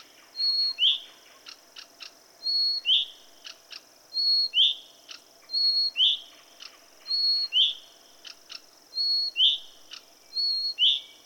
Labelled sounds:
Blyth's Reed Warbler (Acrocephalus dumetorum)